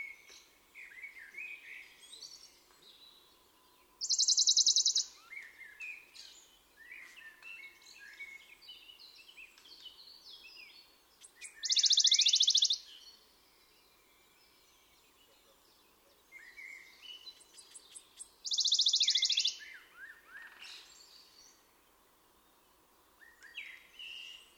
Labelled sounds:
Western Bonelli's Warbler (Phylloscopus bonelli)